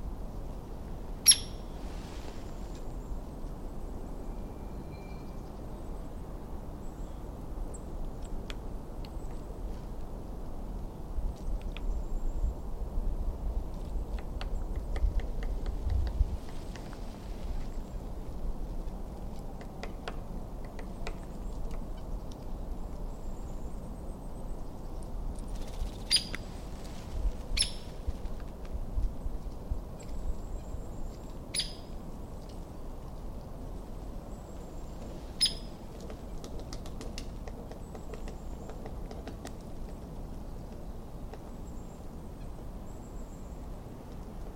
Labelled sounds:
Hairy Woodpecker (Leuconotopicus villosus)